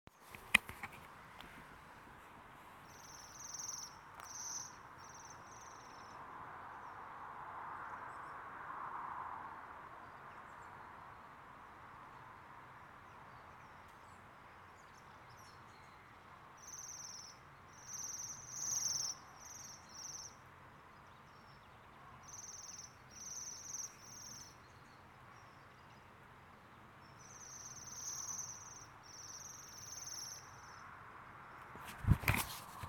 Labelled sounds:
Bohemian Waxwing (Bombycilla garrulus)
- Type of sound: call
- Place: North Norfolk District (near Holt), Norfolk, England, United Kingdom
- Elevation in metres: 60
- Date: 2017-01-24 09:00